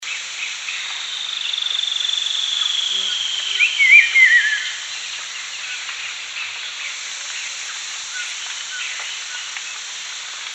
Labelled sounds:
Chestnut-winged Foliage-gleaner (Dendroma erythroptera)
- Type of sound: song
- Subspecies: erythroptera
- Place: Yarina Lodge, Rio Napo, Orellana, Ecuador
- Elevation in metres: 250
- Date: 2002-03-28 11:00